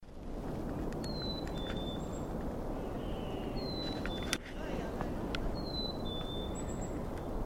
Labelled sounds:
Black-capped Chickadee (Poecile atricapillus)
- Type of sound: song
- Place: Parc Angrignon, Canada
- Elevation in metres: 20
- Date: 2015-03-14 10:00